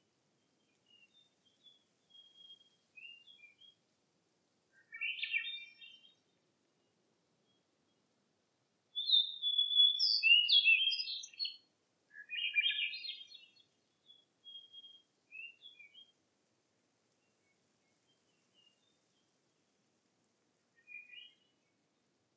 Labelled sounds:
Red Fox Sparrow (Passerella iliaca)
- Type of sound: song